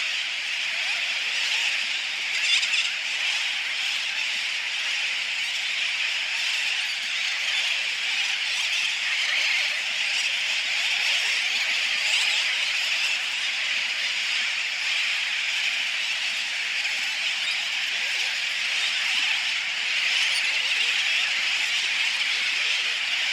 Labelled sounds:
Sooty Tern (Onychoprion fuscatus)
- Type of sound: call